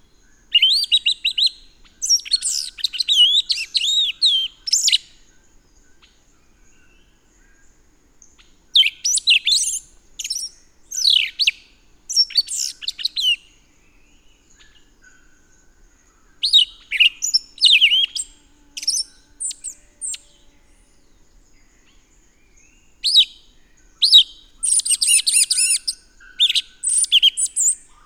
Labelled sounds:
Yellow-legged Thrush (Turdus flavipes)
- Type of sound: song